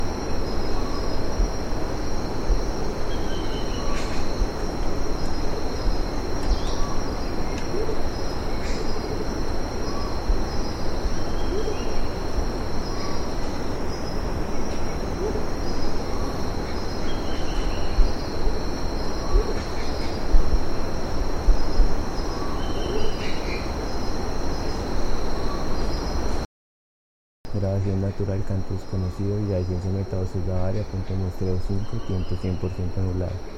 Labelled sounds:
Buff-throated Foliage-gleaner (Automolus ochrolaemus)
- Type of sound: song
- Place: Bosques de Bavaria, Villavicencio, Meta, Colombia
- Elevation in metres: 650
- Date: 2020-10-17 05:30
- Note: Song comming from the understory of a foothill forest